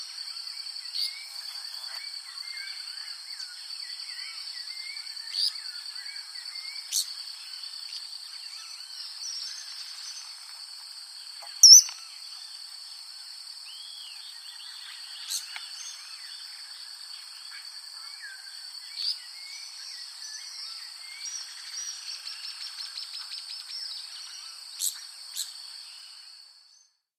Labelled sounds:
Ochre-lored Flatbill (Tolmomyias flaviventris)
- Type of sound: call
- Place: Reserva Ecológica de Guapi Açu (REGUA), RJ, Brazil
- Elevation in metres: 30
- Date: 2015-11-22 07:30